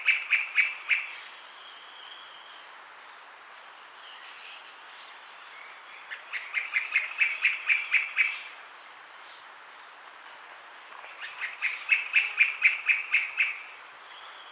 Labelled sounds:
White-collared Foliage-gleaner (Anabazenops fuscus)
- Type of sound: song